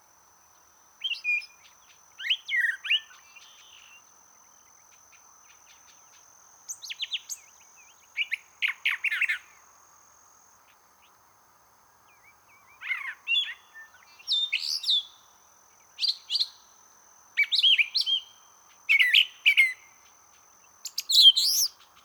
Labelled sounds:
Brown Thrasher (Toxostoma rufum)
- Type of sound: song